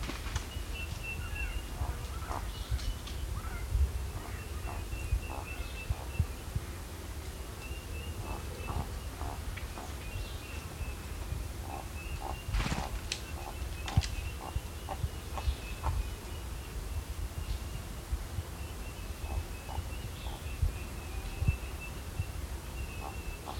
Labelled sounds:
White-throated Toucanet (Aulacorhynchus albivitta)
- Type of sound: song